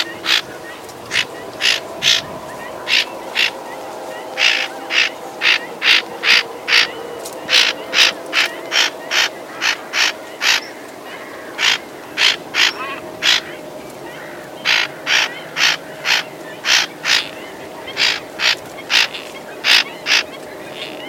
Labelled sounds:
Eurasian Reed Warbler (Acrocephalus scirpaceus)